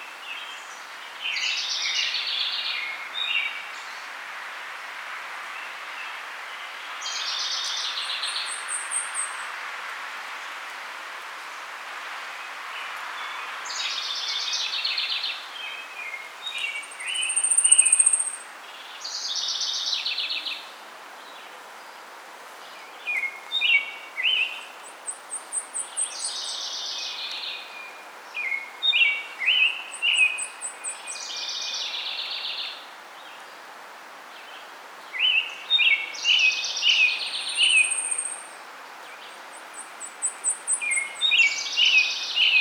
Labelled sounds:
Blackpoll Warbler (Setophaga striata)
- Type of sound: song